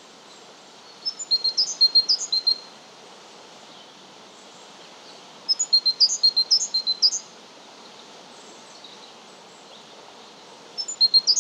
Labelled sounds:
Great Tit (Parus major)
- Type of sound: song